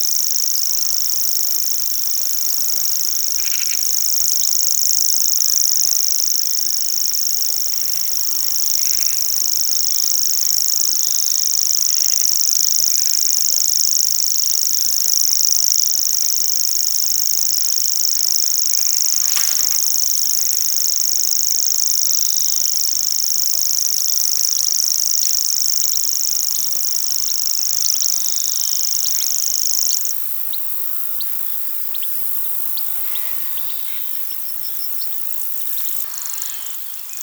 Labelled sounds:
Common Grasshopper Warbler (Locustella naevia)
- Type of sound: song